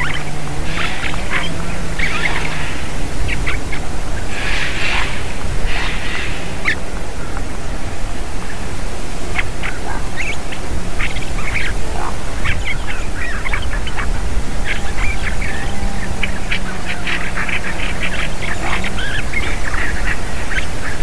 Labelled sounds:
Fieldfare (Turdus pilaris)
- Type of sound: song